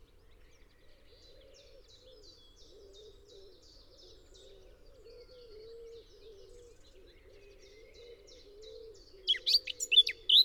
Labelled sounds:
Eurasian Blackcap (Sylvia atricapilla)
- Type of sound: song